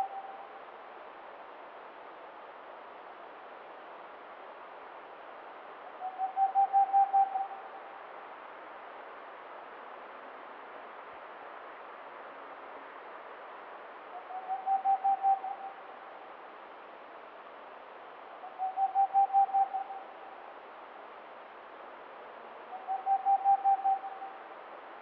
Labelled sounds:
Boreal Owl (Aegolius funereus)
- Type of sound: song